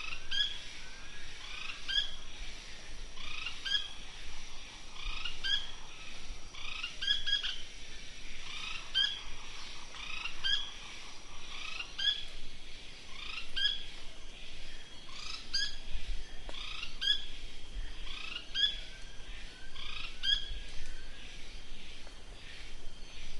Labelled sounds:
Chestnut-throated Spinetail (Synallaxis cherriei)
- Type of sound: song